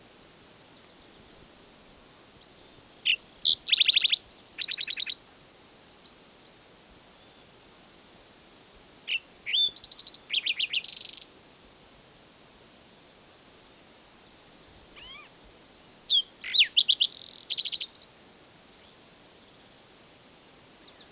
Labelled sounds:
Green-tailed Towhee (Pipilo chlorurus)
- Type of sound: call, song
- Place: Bear Canyon, Pryor Mountains, Carbon County, Montana, United States
- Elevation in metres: 1600
- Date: 2017-05-20 11:13